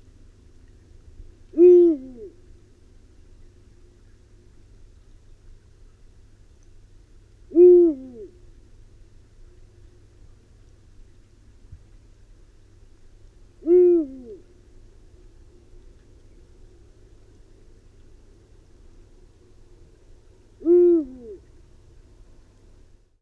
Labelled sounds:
Eurasian Eagle-Owl (Bubo bubo)
- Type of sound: song